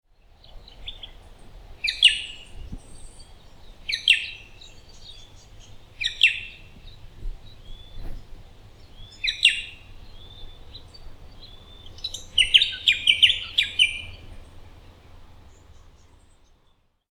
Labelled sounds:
Crescent Honeyeater (Phylidonyris pyrrhopterus)
- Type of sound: call
- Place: Waterfall, New South Wales, Australia
- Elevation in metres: 160
- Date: 2015-04-18 11:30
- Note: Two birds, both in an understorey of Acacia beside creek